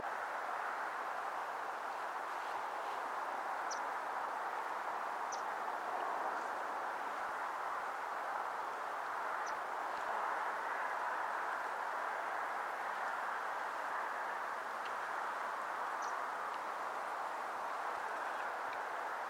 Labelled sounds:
Swamp Sparrow (Melospiza georgiana)
- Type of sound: call
- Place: Rivers Edge Natural Area, Loveland, Larimer County, Colorado, United States
- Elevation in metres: 1500
- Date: 2015-12-20 14:20
- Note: Moist weedy edge of gravel pit pond, with small patch of cattails along trail. Four soft chip notes. Recording amplified, filtered, and other bird sounds spliced out. Local status of Swamp Sparrow is rare in winter and migration